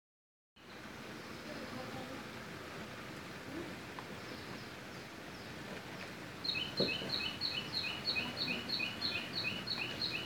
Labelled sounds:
Common Tailorbird (Orthotomus sutorius)
- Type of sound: call
- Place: Thane, Maharashtra, India
- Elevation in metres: 10
- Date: 2018-07-07 15:00
- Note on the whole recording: Specifications: Length: about 10 cm Tail: Short Beak: Short Belly:Pale yellow Rest body : Dark